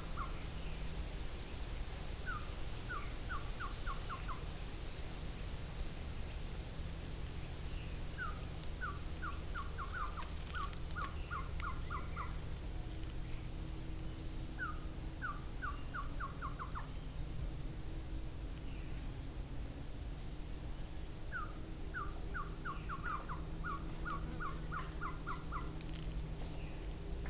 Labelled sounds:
Blackish-grey Antshrike (Thamnophilus nigrocinereus)
- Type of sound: song